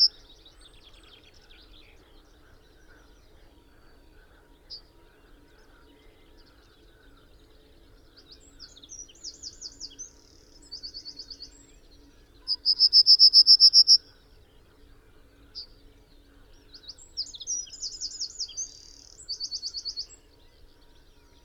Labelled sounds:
Yellowhammer (Emberiza citrinella)
- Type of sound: song